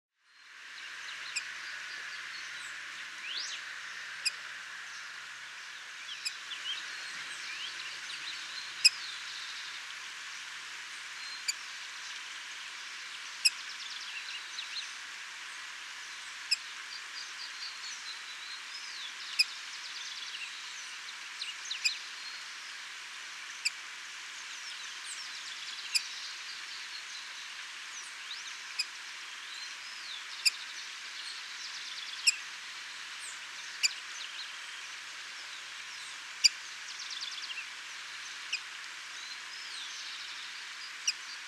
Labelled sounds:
Black-backed Grosbeak (Pheucticus aureoventris)
- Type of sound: call
- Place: Potreros de Yala, Jujuy, Argentina
- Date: 2013-10-19 07:00